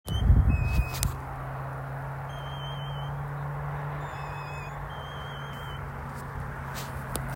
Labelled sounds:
Magellanic Oystercatcher (Haematopus leucopodus)
- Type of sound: call, flight call
- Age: adult
- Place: Natales (near Puerto Natales), Última Esperanza, Magallanes y la Antártica Chilena, Chile
- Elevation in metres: 0
- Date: 2024-01-01 20:30